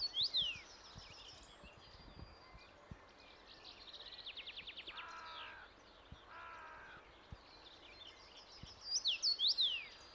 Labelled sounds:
Common Rosefinch (Carpodacus erythrinus)
- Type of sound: song
- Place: Gedser, Kroghage, Denmark
- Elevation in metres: 4
- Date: 2010-06-06 06:01